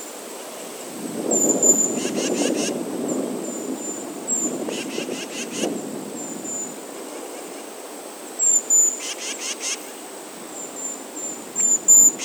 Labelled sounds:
Black-crested Titmouse (Baeolophus atricristatus)
- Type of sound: call